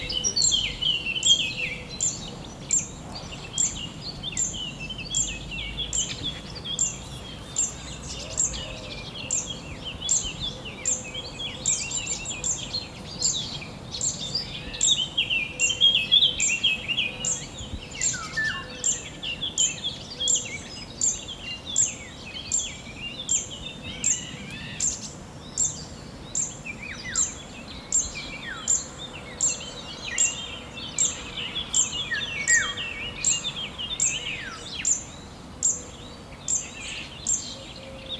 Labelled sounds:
Zitting Cisticola (Cisticola juncidis)
- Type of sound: song
- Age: adult
- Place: Arrondissement d'Apt (near Oppède), Vaucluse, Provence-Alpes-Côte d'Azur, France
- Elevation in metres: 130
- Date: 2022-06-17 07:12